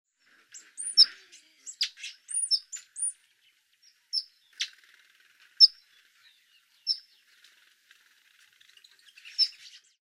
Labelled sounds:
Red-headed Weaver (Anaplectes rubriceps)
- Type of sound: call
- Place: Mahango Game reserve, Namibia
- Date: 2016-11-19 6:30